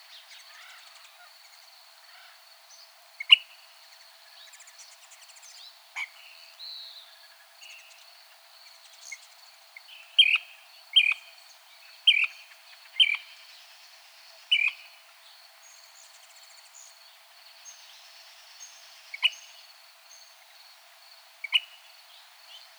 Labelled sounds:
Ash-throated Flycatcher (Myiarchus cinerascens)
- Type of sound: call